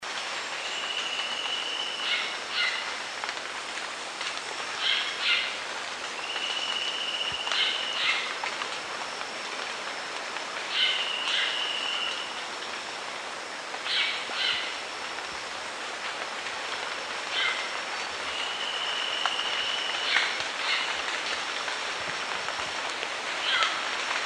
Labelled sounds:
White-necked Thrush (Turdus albicollis)
- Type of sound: call
- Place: Estação Ecológica de Murici, Murici, Alagoas, Brazil
- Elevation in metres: 580
- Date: 2002-10-10 05:30
- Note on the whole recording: DCB 428-4